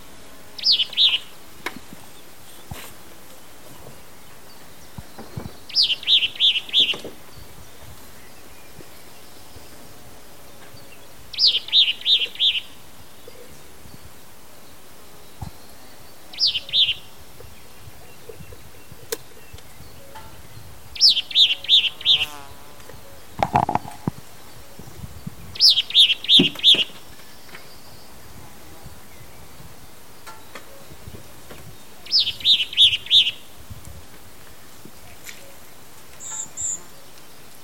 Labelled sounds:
Sombre Tit (Poecile lugubris)
- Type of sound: song
- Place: Municipality of Sokobanja, Zaječar District, Serbia
- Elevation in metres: 750
- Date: 2014-04-22 09:30